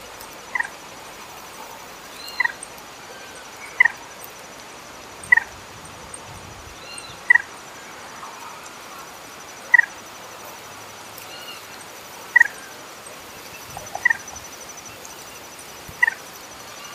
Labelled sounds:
Ash-throated Crake (Mustelirallus albicollis)
- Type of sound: call
- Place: Reserva do Setor Sítio de Recreio Caraíbas-Goiânia, Goiás, Brazil
- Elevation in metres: 750
- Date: 2021-05-15 9:58